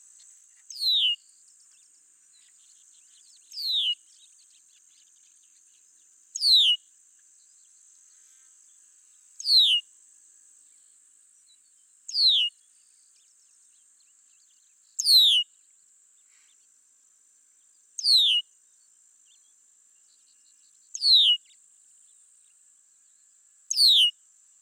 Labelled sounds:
Red-winged Blackbird (Agelaius phoeniceus)
- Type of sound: call
- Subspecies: gubernator
- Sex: male
- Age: adult
- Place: Parque Estatal Sierra Morelos, Toluca de Lerdo, Toluca, Estado de México, Mexico
- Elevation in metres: 2700
- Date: 2021-08-19 10:00